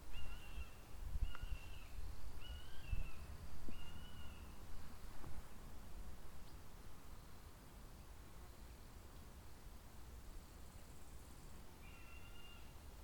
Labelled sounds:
Common Buzzard (Buteo buteo)
- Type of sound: call